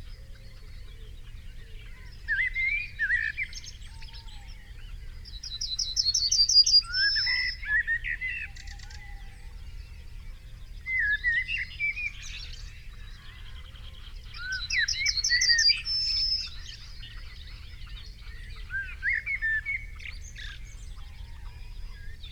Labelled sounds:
Yellowhammer (Emberiza citrinella)
- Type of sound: song